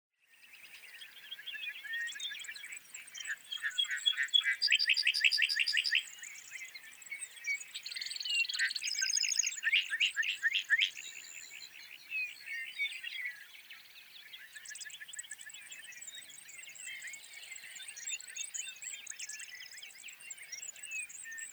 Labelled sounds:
Lark Bunting (Calamospiza melanocorys)
- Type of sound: call, song
- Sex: male
- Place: Table Mt Wildlife Habitat Management Area, Torrington, Wyoming, United States
- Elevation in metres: 1300
- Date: 2013-05-18 06:08